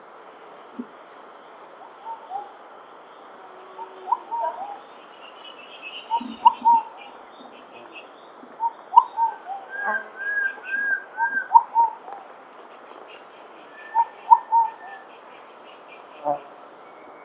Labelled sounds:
Ruddy Pigeon (Patagioenas subvinacea)
- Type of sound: song
- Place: Roura, Beauséjour, French Guiana
- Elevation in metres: 110
- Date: 2018-05-19 17:30